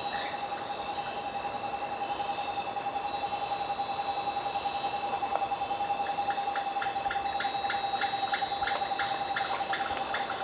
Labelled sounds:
Black-capped Screech Owl (Megascops atricapilla)
- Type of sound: song